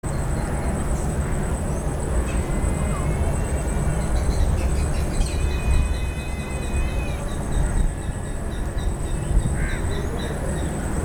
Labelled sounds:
Brahminy Kite (Haliastur indus)
- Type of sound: call
- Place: Bardez (near Calangute), North Goa, Goa, India
- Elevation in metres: 10
- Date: 2014-11-10 16:30